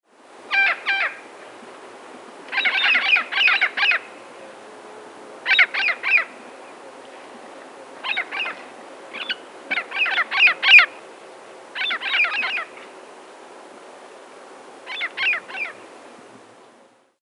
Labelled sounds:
Scaly-naped Amazon (Amazona mercenarius)
- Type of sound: call
- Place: Siberia-Comapara, Santa Cruz, Bolivia
- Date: 1997-03-23